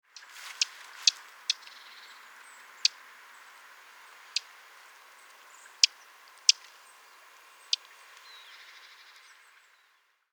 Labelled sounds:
Dusky Warbler (Phylloscopus fuscatus)
- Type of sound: call
- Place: Önnerud, Gothenburg Västra Götalands län, Sweden
- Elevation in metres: 20
- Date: 2019-11-23 08:08